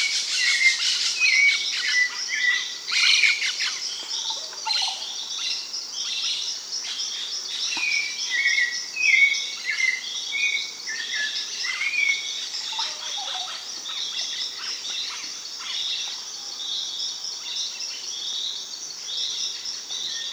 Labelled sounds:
Hauxwell's Thrush (Turdus hauxwelli)
- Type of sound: song